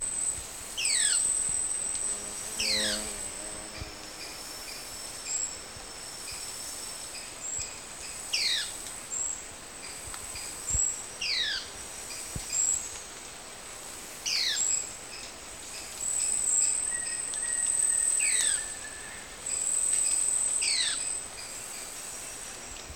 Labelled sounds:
White-plumed Antbird (Pithys albifrons)
- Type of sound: call
- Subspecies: albifrons
- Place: Lower Rio Caura area, Bolivar, Venezuela
- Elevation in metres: 50
- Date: 1993-10-30
- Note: ID certainty 100%. (Archiv. tape 5 side A track 35 seq. B)